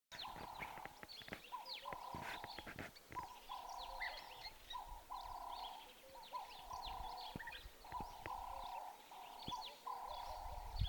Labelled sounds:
Ring-necked Dove (Streptopelia capicola)
- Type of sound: call
- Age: adult
- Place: Florisbad Quarternary Research Station, patch with karroid shrubs and thorn trees, Soutpan, Free State, South Africa
- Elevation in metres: 1300
- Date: 2023-09-22 10:00